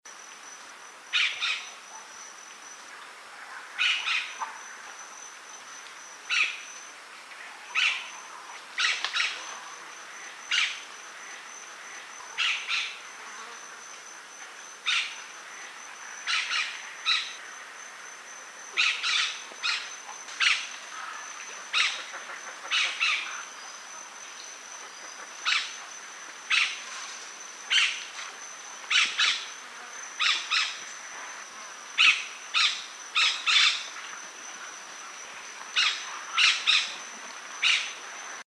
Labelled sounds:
Yellow-rumped Cacique (Cacicus cela)
- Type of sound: call
- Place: Rio Pixaim, Poconé, Mato Grosso, Brazil
- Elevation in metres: 120
- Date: 2004-07-10 10:21